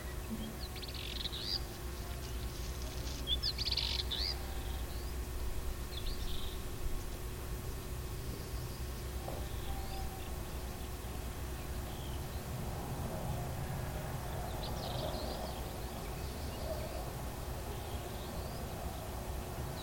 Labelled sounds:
Black Redstart (Phoenicurus ochruros)
- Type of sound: song